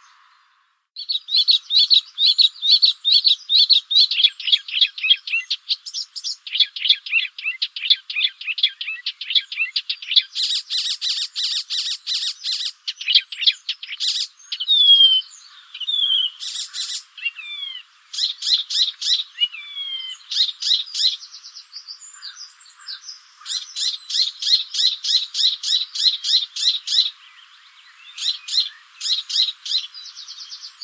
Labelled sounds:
Icterine Warbler (Hippolais icterina)
- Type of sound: song